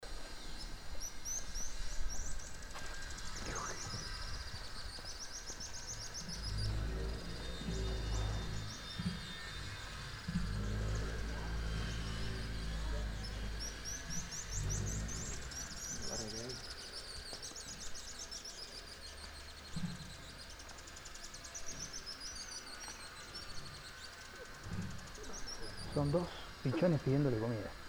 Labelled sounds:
Wedge-tailed Hillstar (Oreotrochilus adela)
- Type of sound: call
- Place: Yavi, Jujuy, Argentina
- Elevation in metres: 3500
- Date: 2012-02-14 13:00
- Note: Female with two youngs/juveniles